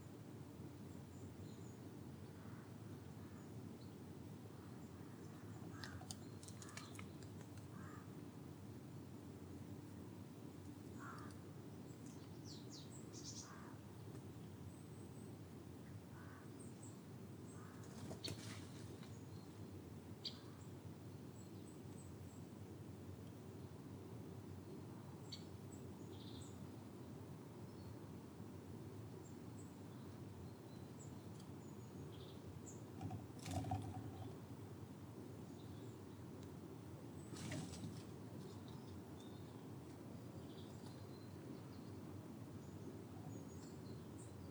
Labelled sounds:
Eurasian Blue Tit (Cyanistes caeruleus)
- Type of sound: call